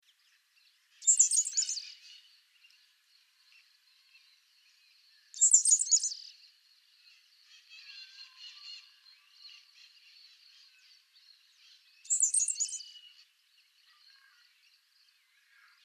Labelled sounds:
Dull-colored Grassquit (Asemospiza obscura)
- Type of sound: song
- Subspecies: obscura
- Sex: male
- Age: adult
- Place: Reserva Paraba Frente Roja (Armonia), Departamento de Cochabamba, Bolivia
- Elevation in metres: 1500
- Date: 2021-11-21 14:45
- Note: singing from a semi-exposed perch 5 m up on the side of a isolated tree in desert scrub; singing in the heat of a windy day; took off at the end